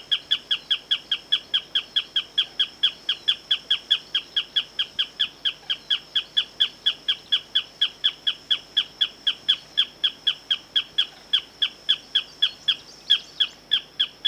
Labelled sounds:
Madagascar Flufftail (Sarothrura insularis)
- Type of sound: song